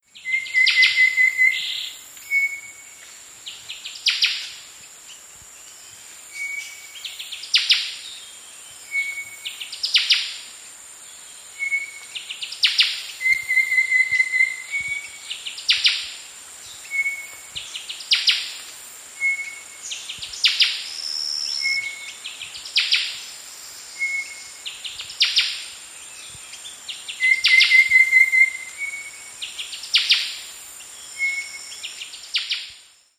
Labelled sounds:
Maroon-breasted Philentoma (Philentoma velata)
- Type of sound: call
- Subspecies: caesia
- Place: Mersing (near Jementah), Johor, Malaysia
- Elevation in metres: 50
- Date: 2017-08-19 10:00